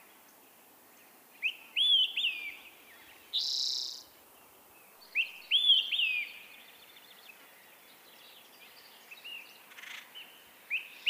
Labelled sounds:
Olive-sided Flycatcher (Contopus cooperi)
- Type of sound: song